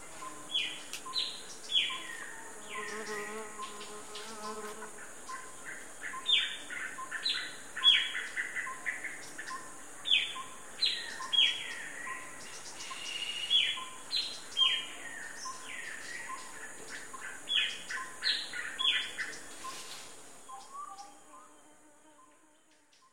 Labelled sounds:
Western Square-tailed Drongo (Dicrurus occidentalis)
- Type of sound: call